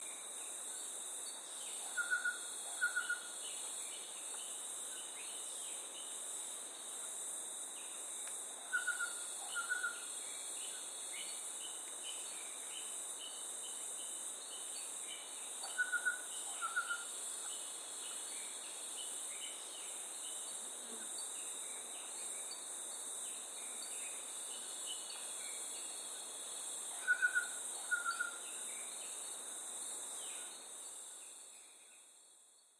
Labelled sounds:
Rufous-bellied Helmetshrike (Prionops rufiventris)
- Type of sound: call
- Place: Lope NP, Ogooué-Ivindo, Gabon
- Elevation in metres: 170
- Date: 2022-10-30 13:00